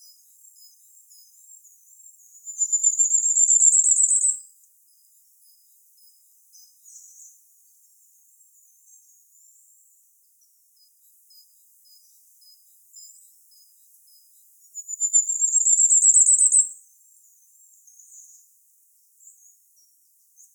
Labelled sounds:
Common Firecrest (Regulus ignicapilla)
- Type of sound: call